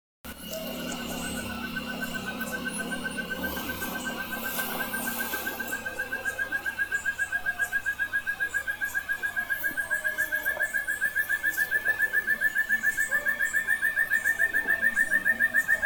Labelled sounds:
Barred Antthrush (Chamaeza mollissima)
- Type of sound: song
- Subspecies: mollissima
- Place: Vía El Recreo-San Guillermo, sector La Línea, Garzón, Huila, Colombia
- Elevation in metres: 2400
- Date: 2021-10-28 09:30